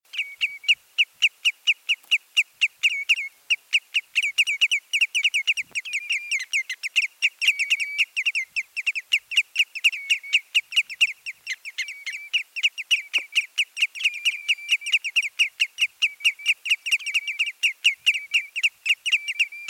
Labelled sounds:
Common Greenshank (Tringa nebularia)
- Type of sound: alarm call
- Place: Lierne, Trøndelag, Norway
- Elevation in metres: 550
- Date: 2019-07-04 16:30